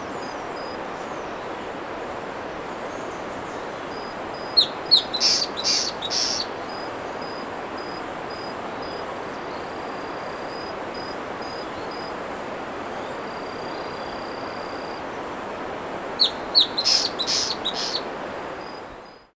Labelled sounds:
Streak-headed Antbird (Drymophila striaticeps)
- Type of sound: song